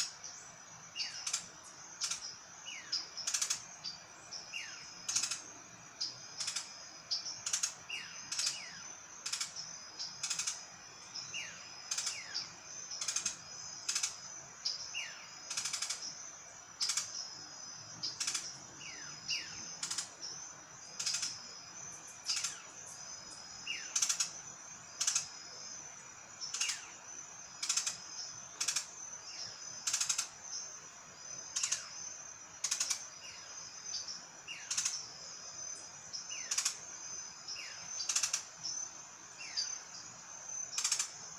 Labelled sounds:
Rufous-and-white Wren (Thryophilus rufalbus)
- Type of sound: call